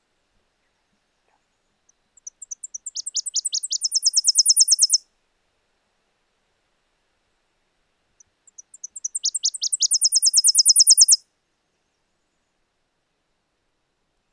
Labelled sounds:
Tennessee Warbler (Leiothlypis peregrina)
- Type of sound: song